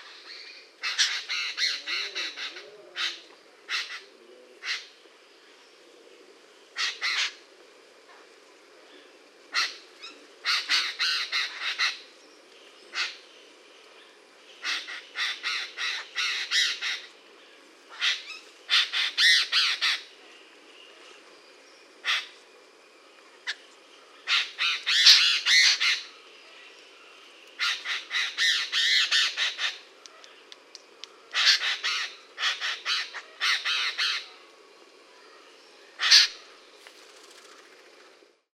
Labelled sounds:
Jungle Babbler (Argya striata)
- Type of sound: call